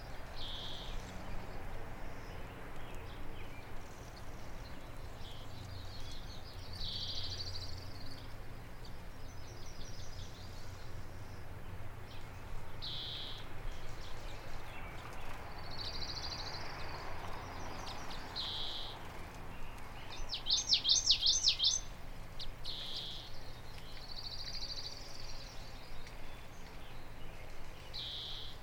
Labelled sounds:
Common Yellowthroat (Geothlypis trichas)
- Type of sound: song